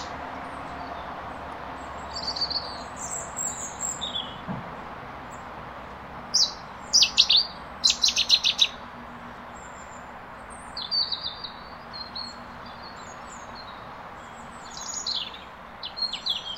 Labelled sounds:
Cetti's Warbler (Cettia cetti)
- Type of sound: song